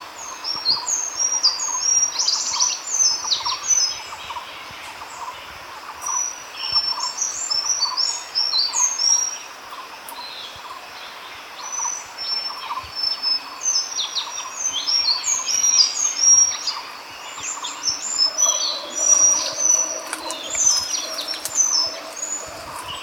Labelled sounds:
Rufous-browed Flycatcher (Anthipes solitaris)
- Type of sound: song
- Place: Way Titias, Bukit Barisan Selatan NP, Lampung, Sumatra, Indonesia
- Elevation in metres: 1000
- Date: 2009-09-06
- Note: Unknown flycatcher song. Maybe Rufous-chested Flycatcher?